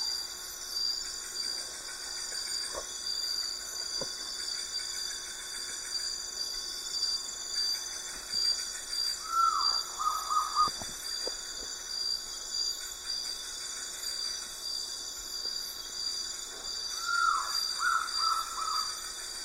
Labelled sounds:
Moluccan Owlet-nightjar (Aegotheles crinifrons)